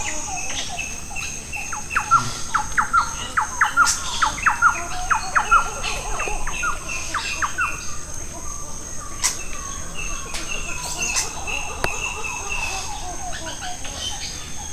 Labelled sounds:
Peruvian Recurvebill (Syndactyla ucayalae)
- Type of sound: call
- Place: CICRA, PE, Peru
- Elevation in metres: 350
- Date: 2007-10-05 09:33
- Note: track T1387. Habitat: Carrizo. Weather: humid, cloudy/smoky. Perch height: 5m. Distance to observer: 10m. Id-ed by: Voice. Sex of main vocalizer: ?. Number vocalizing: 1